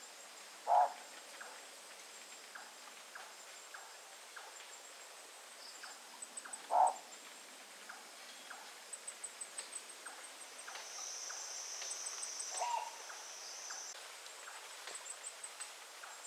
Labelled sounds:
Mantanani Scops Owl (Otus mantananensis)
- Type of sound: call